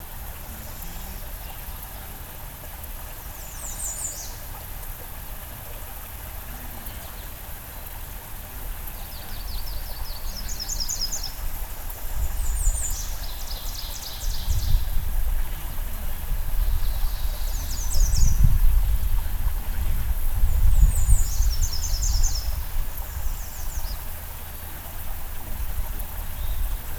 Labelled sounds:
American Redstart (Setophaga ruticilla)
- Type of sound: song
- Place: Rileyville, Page County, Virginia, United States
- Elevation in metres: 850
- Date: 2023-04-29 12:41